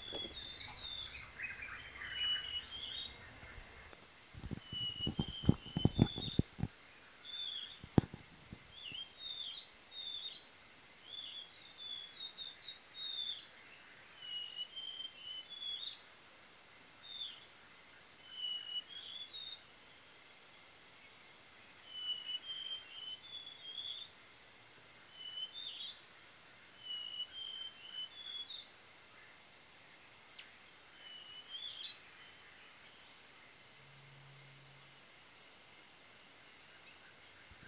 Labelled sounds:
Forest Robin (Stiphrornis erythrothorax)
- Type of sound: song